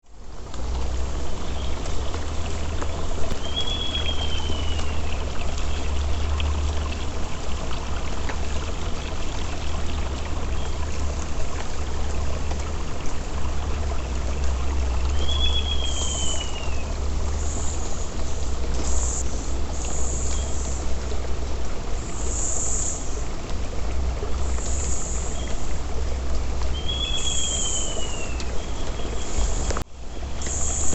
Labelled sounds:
Slaty-crowned Antpitta (Grallaricula nana)
- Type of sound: song
- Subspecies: occidentalis
- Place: Villamaría, Caldas, Colombia
- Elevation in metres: 3000
- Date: 2020-09-20 17:30